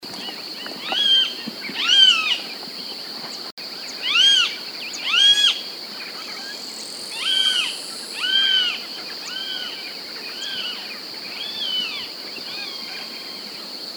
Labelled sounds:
Roadside Hawk (Rupornis magnirostris)
- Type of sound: begging call
- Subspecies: saturatus
- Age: juvenile
- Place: Sta Cruz: Camino a Locotal, 2.9 km NNE Mirador de Siberia, Bolivia
- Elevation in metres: 2210
- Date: 2023-01-28 05:48
- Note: 2 juveniles begging